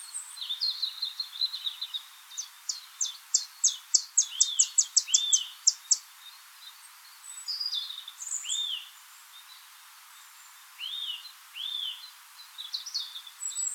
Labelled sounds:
Common Chiffchaff (Phylloscopus collybita)